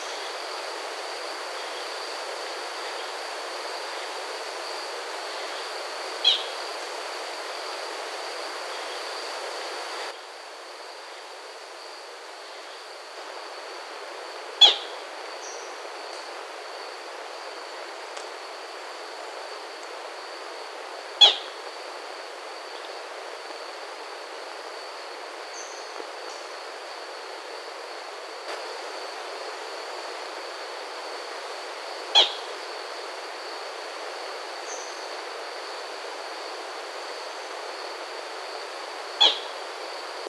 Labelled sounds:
Kinglet Manakin (Machaeropterus regulus)
- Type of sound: call